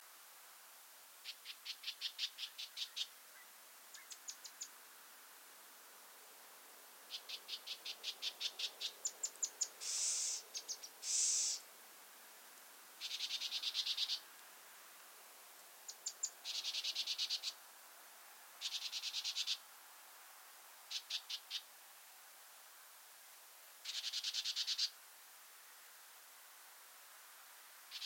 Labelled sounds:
Black-tailed Gnatcatcher (Polioptila melanura)
- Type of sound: song
- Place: United States Lake Havasu, Mohave County, Arizona, United States
- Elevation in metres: 140
- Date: 2013-01-23 12:30